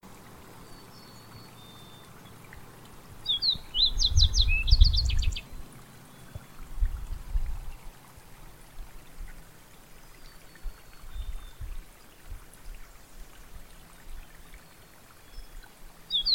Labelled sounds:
Sooty Fox Sparrow (Passerella unalaschcensis)
- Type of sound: song
- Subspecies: sinuosa
- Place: above Archangel Trailhead, Matanuska-Susitna, Alaska, United States
- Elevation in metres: 900
- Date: 2017-05-28 09:50
- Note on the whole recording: sinuosa 5 for this day